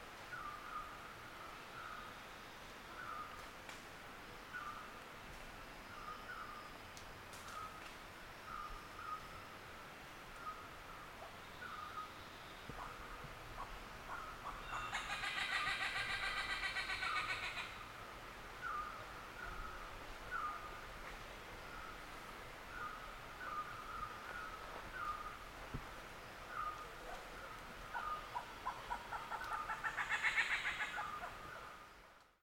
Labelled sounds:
Sri Lanka Grey Hornbill (Ocyceros gingalensis)
- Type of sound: call